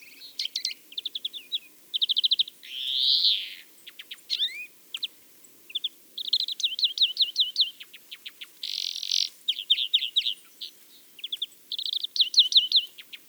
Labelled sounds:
European Greenfinch (Chloris chloris)
- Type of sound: song